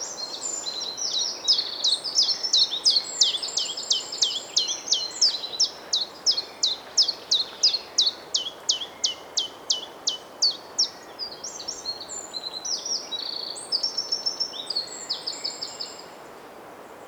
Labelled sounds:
Common Chiffchaff (Phylloscopus collybita)
- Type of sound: song